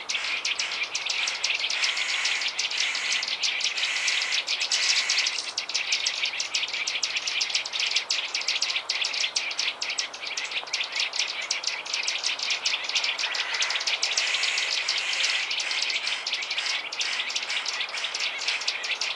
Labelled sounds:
Eurasian Nuthatch (Sitta europaea)